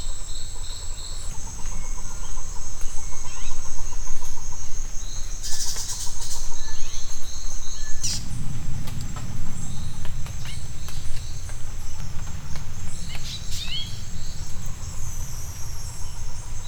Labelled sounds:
Tawny-faced Gnatwren (Microbates cinereiventris)